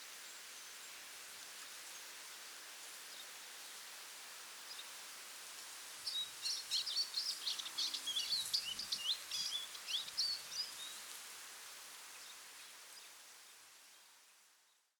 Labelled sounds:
Eurasian Siskin (Spinus spinus)
- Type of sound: song